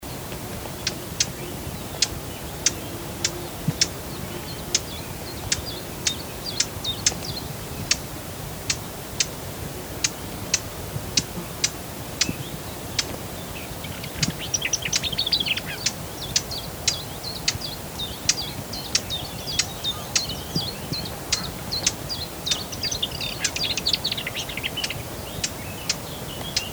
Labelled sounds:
Lesser Whitethroat (Curruca curruca)
- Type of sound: call
- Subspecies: curruca
- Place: Hallands Väderö, Sweden
- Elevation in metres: 5
- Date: 2023-05-18 11:45